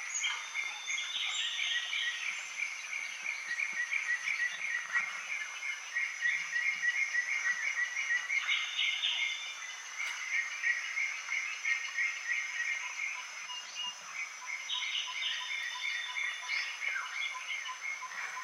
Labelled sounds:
Black-throated Apalis (Apalis jacksoni)
- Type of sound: song